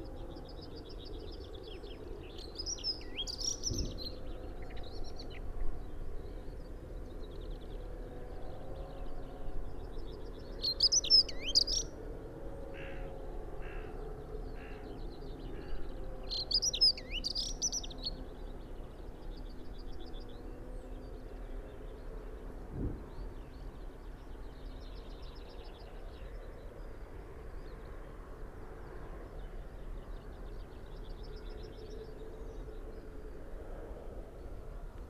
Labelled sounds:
Dunnock (Prunella modularis)
- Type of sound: song